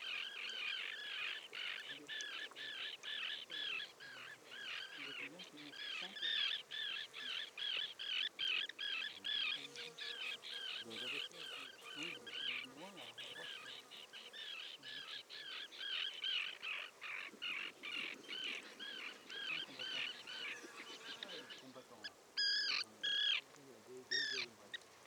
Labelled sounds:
Common Tern (Sterna hirundo)